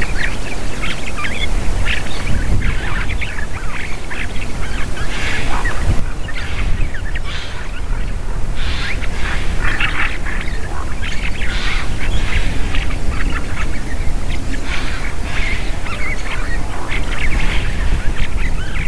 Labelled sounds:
Fieldfare (Turdus pilaris)
- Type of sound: song